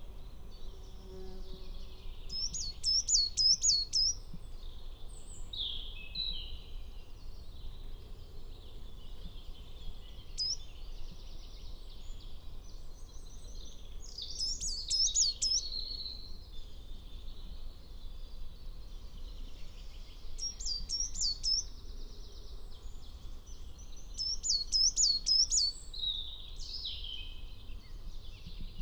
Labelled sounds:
Coal Tit (Periparus ater)
- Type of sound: song
- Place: Arrondissement de Verviers (near Theux), Liège, Région Wallonne, Belgium
- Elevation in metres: 220
- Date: 2023-05-15 10:00